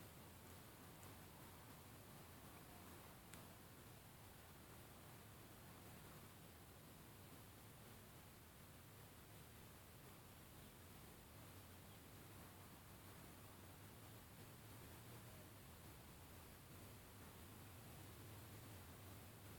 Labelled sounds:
Cream-colored Courser (Cursorius cursor)
- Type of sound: alarm call